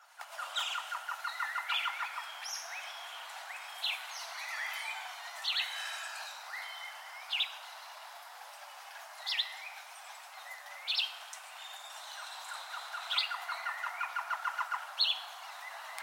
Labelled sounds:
Black-headed Trogon (Trogon melanocephalus)
- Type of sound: song
- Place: Guanacaste, Costa Rica
- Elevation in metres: 10
- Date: 2015-03-23 06:30